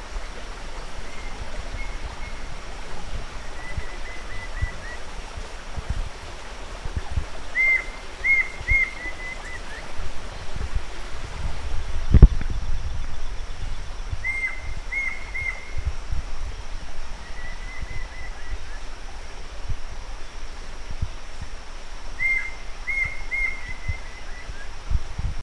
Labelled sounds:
White-bellied Antpitta (Grallaria hypoleuca)
- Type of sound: song